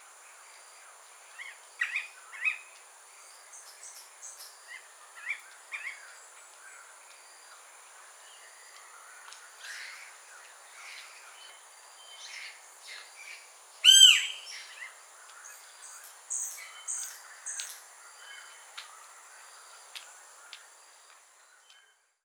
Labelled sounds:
Banded Woodpecker (Chrysophlegma miniaceum)